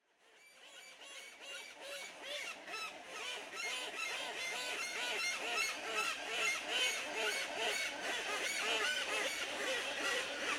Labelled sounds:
Westland Petrel (Procellaria westlandica)
- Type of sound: call, song
- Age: adult
- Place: Punakaiki, Buller District, West Coast, New Zealand
- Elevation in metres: 0
- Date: 2021-07-30 05:00
- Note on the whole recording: Still going strong at the end of the night - unfortunately the recorder didn't last until dawn, a lot of burrowing petrels have a really noisy pre-dawn exodus. Location is obscured to keep the exact colony location secret